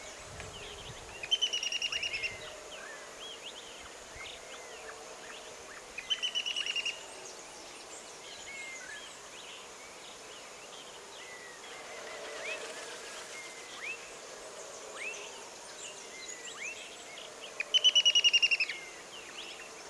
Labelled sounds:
Pearly-vented Tody-Tyrant (Hemitriccus margaritaceiventer)
- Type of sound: call
- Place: Sistemas de Trilhas do PPBio, Parque Nacional do Viruá, Caracaraí, Roraima, Brazil
- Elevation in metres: 80
- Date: 2018-03-21 07:30